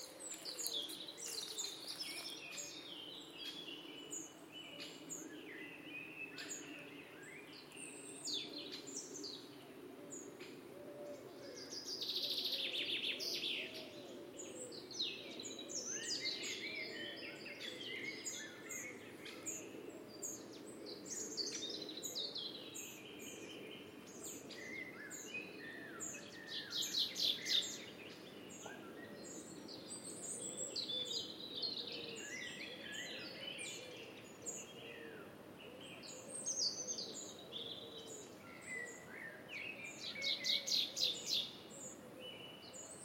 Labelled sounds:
Common Chaffinch (Fringilla coelebs)